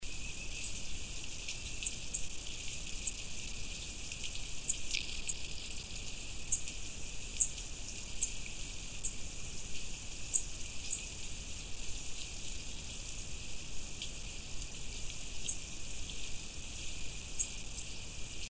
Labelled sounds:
Golden-crowned Tanager (Iridosornis rufivertex)
- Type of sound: call
- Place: Entre La Romelia y El Planchon (PNN Munchique), Charguayaco, Vereda La Romelia, Mpio El Tambo, Cauca, Colombia
- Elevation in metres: 2300
- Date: 2000-09-30 07:30